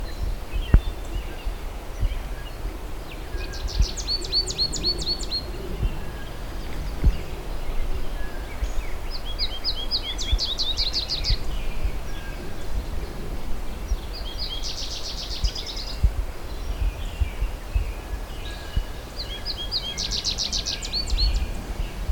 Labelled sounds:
American Goldfinch (Spinus tristis)
- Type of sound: song
- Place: Michigan, Petersburg SGA, United States
- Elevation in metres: 200
- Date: 2008-05-22